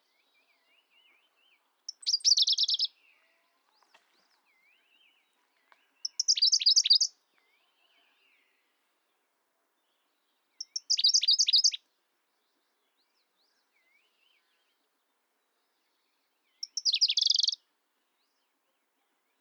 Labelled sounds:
Yellow-streaked Warbler (Phylloscopus armandii)
- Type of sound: song